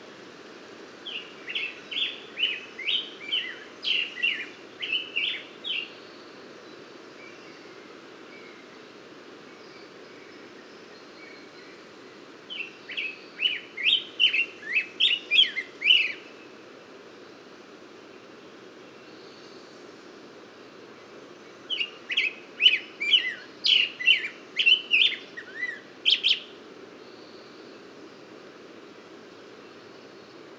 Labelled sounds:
Black-headed Grosbeak (Pheucticus melanocephalus)
- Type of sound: song
- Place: Iona Beach Regional Park, British Columbia, Canada
- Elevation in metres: 10
- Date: 2019-05-24 07:30